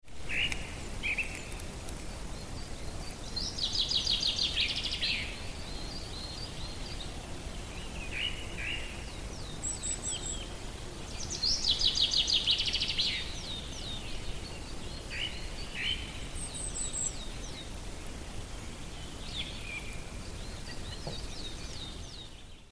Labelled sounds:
Ring Ouzel (Turdus torquatus)
- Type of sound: song
- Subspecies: alpestris
- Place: Haut-Jura, Ain, France
- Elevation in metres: 1400
- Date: 2011-05-08 08:30